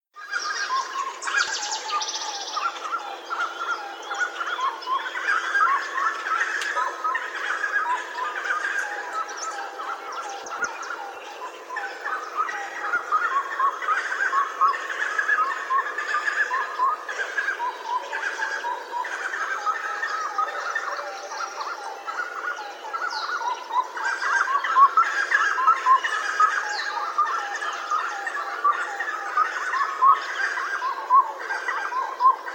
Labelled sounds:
Grey-cowled Wood Rail (Aramides cajaneus)
- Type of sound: song
- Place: Costa del Este, near Panama City, Panama
- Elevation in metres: 0
- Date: 2020-05-03 08:50